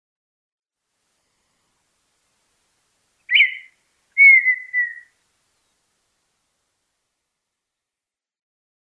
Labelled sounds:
Red-winged Tinamou (Rhynchotus rufescens)
- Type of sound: Song
- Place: Estancia El Potrero, Gualeguaychu_Entre Rios, Argentina
- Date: 2008-10-17